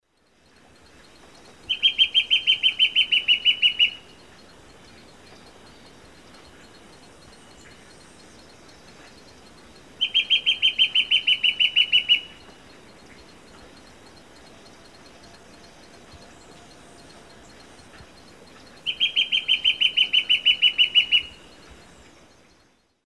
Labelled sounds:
Western Fire-eye (Pyriglena maura)
- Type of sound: song
- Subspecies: castanoptera
- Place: Napo: Narupa, Ecuador
- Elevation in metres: 1200